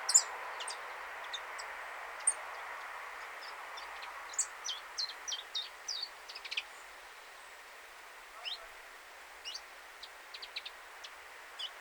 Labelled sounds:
Common Chiffchaff (Phylloscopus collybita)
- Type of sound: subsong